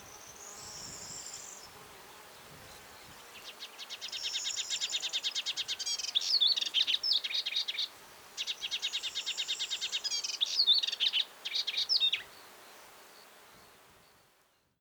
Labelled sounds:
Melodious Warbler (Hippolais polyglotta)
- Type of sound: song